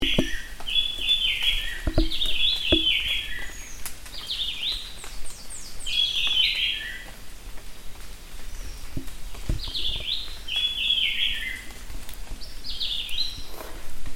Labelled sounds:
Rufous-naped Greenlet (Pachysylvia semibrunnea)
- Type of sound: song
- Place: Sabanalarga, Antioquia, Colombia
- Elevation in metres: 1000
- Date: 2017-06-15 10:00
- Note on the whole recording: Heard in forest interior probably from forest floor in premontane forest. Recording distance aprox 15 meters